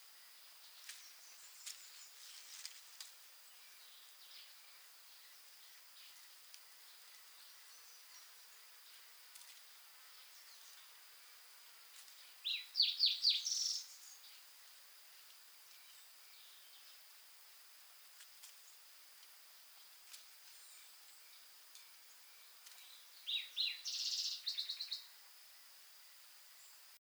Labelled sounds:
Green-tailed Towhee (Pipilo chlorurus)